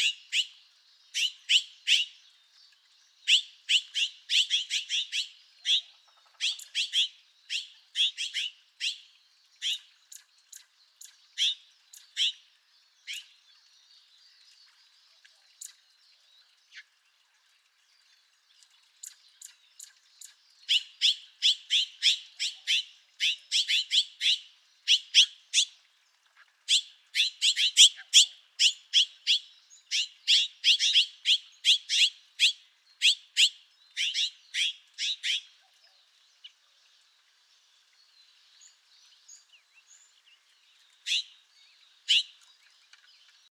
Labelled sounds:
Mexican Jay (Aphelocoma wollweberi)
- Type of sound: alarm call